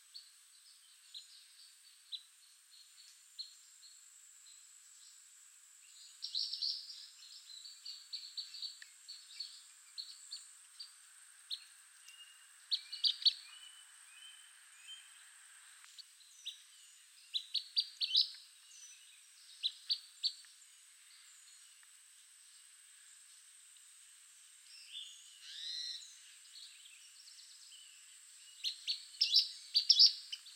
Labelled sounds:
Northern Tufted Flycatcher (Mitrephanes phaeocercus)
- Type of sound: call